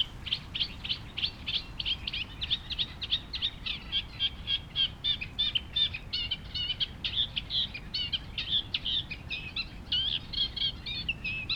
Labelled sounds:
Eurasian Reed Warbler (Acrocephalus scirpaceus)
- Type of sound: song